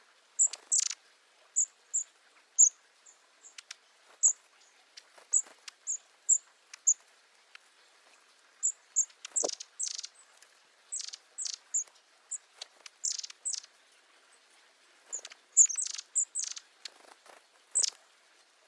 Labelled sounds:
Long-tailed Tit (Aegithalos caudatus)
- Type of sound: call, flight call
- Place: Underhill Farm, Peak National Park, Staffordshire, England, United Kingdom
- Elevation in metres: 340
- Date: 2017-12-19 14:00
- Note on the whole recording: Recorded in very close proximity to the mic. 9 birds interacting